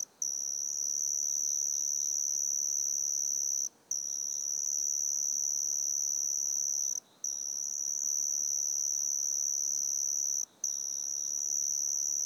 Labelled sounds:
Polionemobius taprobanense
- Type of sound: calling song